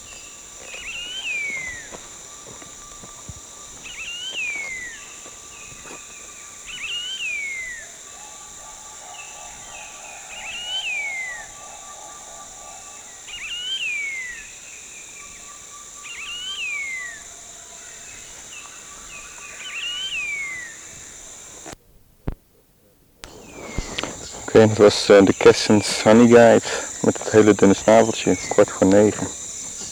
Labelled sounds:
Honeyguide Greenbul (Baeopogon indicator)
- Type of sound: song